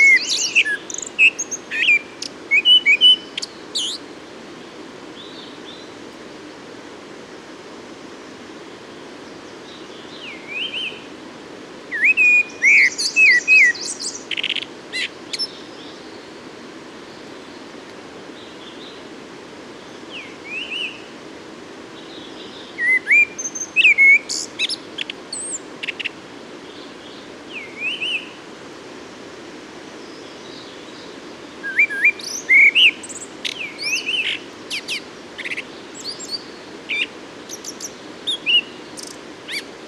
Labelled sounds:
Sichuan Thrush (Zoothera griseiceps)
- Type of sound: song